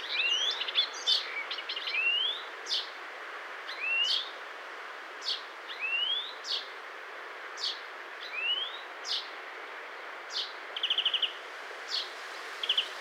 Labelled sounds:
Icterine Warbler (Hippolais icterina)